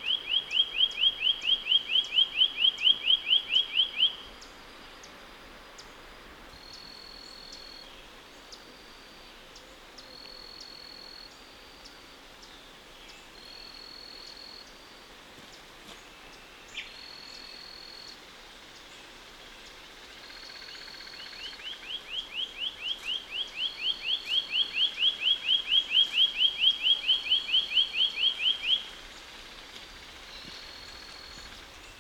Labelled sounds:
Grey-chested Greenlet (Hylophilus semicinereus)
- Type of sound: song